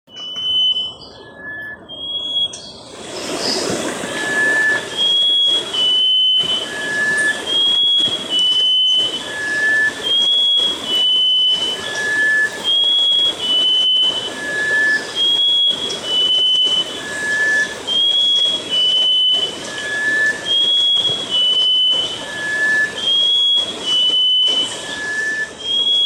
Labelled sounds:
Chestnut-breasted Wren (Cyphorhinus thoracicus)
- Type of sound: song
- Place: The Otun-Quimbaya Sanctuary, Colombia
- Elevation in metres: 1895